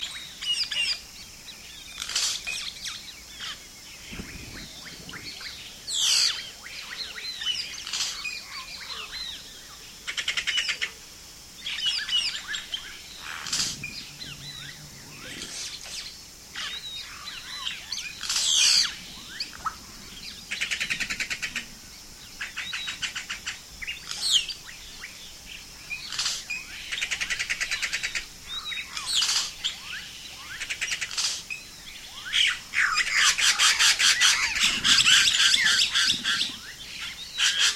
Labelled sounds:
Yellow-rumped Cacique (Cacicus cela)
- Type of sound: song
- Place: Cocha Cashu Biological Station, Manu National Park, Peru
- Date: 2004-12-01 07:00
- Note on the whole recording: 4 males, singing in front of 2 females, up in tree at colony site. Distance to observer: 7m. One of four cuts in collection